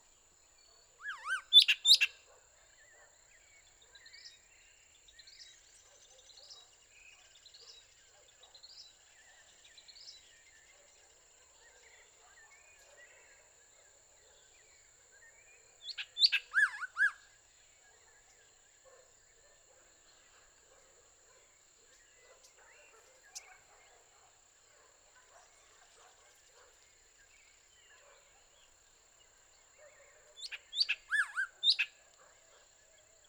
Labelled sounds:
Blue Mockingbird (Melanotis caerulescens)
- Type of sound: song
- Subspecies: caerulescens
- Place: Oaxaca, San Augustin Etla, terreno de Golf, Mexico
- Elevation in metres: 1700
- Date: 2020-05-05 20:00
- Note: wildtronics mono amplified, Tascam Dr05